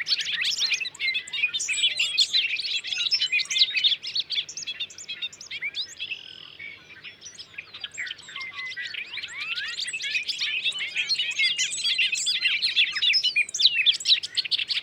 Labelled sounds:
Bobolink (Dolichonyx oryzivorus)
- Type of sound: song